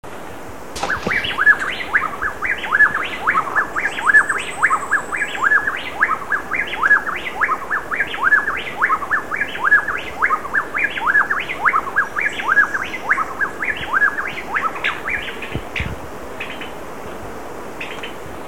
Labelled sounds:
Plain-tailed Wren (Pheugopedius euophrys)
- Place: Rio Blanco, Majaz Mine, Piura, Peru
- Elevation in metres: 2600
- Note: 6 notes repeated 10 times before a finale. fantastic as ever